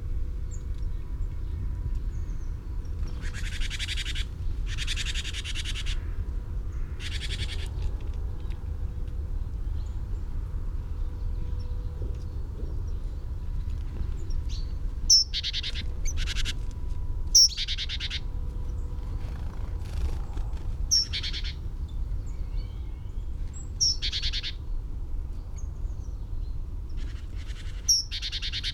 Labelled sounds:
Great Tit (Parus major)
- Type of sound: call